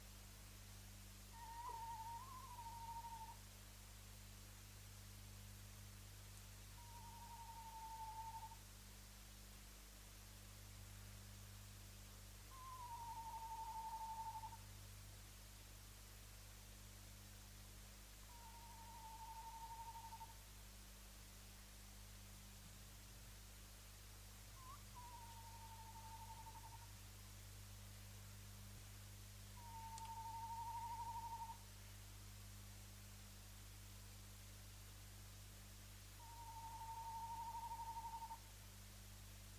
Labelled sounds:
Tawny Owl (Strix aluco)
- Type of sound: song
- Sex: male
- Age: adult
- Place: Pléhédel, Côtes-d'Armor, Bretagne, France
- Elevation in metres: 100
- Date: 2020-07-11 03:00
- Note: The notes are long, more than 2 seconds